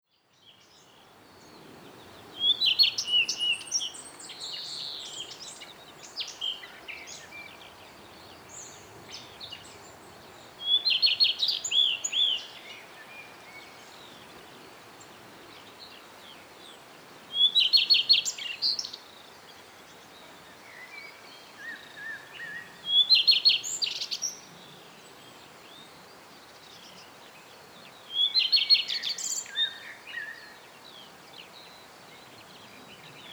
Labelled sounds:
Common Redstart (Phoenicurus phoenicurus)
- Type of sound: song
- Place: Walheim, Baden-Württemberg, Germany
- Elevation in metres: 240
- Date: 2015-06-13
- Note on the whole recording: Orchard, morning